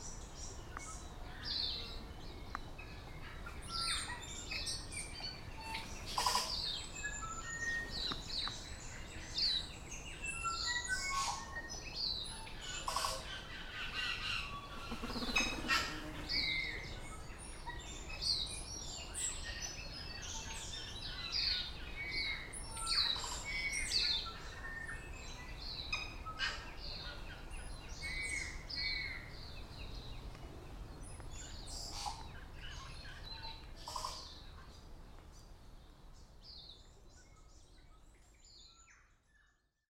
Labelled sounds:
Tui (Prosthemadera novaeseelandiae)
- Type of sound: song